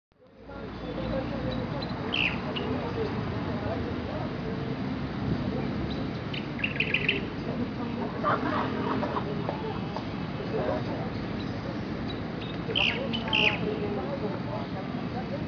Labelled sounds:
Striated Grassbird (Megalurus palustris)
- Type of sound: song
- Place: La Loma Catholic Cemetery, Caloocan City, Metro Manila, Philippines
- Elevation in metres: 20
- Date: 2013-12-31 08:05